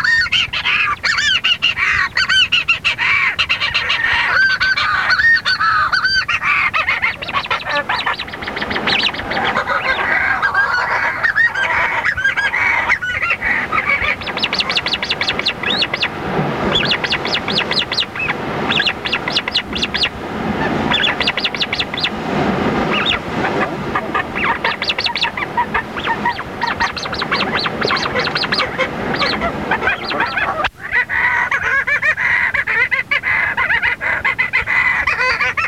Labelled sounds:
Audubon's Shearwater (Puffinus lherminieri)
- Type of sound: call